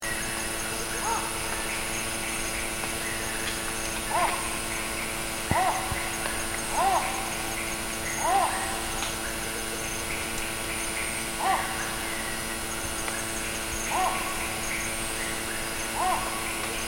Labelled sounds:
Writhed Hornbill (Rhabdotorrhinus leucocephalus)
- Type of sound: call
- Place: Mindanao; Zamboanga, Pasonanca Watershed Reserve, Cabonegro, Philippines
- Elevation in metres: 650
- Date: 2009-12-10
- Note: Previously published on AVoCet as AV10870 Certainty: 100%. ID determined by: not specifically indicated; recordist normally sees birds recorded and indicates if any question. GPS: estimate from Google Earth